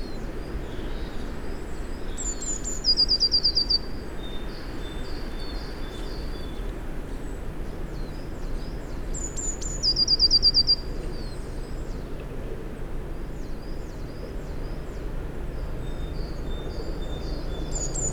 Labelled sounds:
Great Tit (Parus major)
- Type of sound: song